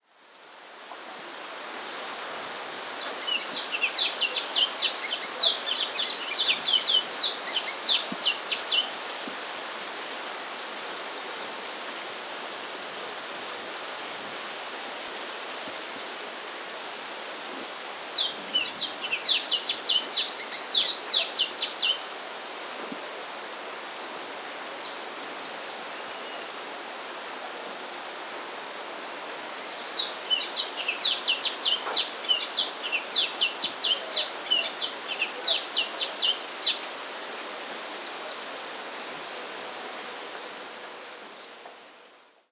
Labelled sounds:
Chestnut-bellied Seedeater (Sporophila castaneiventris)
- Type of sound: song
- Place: Roura, Beauséjour, French Guiana
- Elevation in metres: 110
- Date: 2021-03-02 09:30